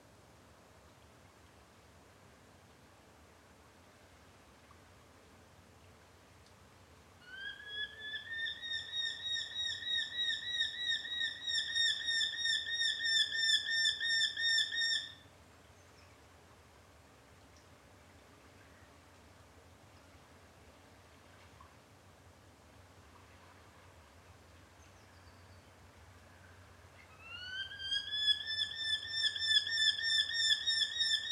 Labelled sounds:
Eurasian Hobby (Falco subbuteo)